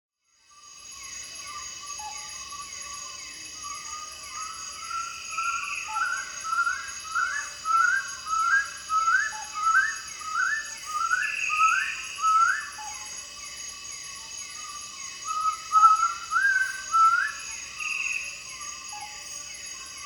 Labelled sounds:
Oriental Bay Owl (Phodilus badius)
- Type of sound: song
- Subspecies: badius
- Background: Bornean Tree-hole Frog (Metaphrynella sundana)
- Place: Tawau Hills Park HQ, Sabah, Malaysia
- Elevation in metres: 280
- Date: 2019-09-10 20:30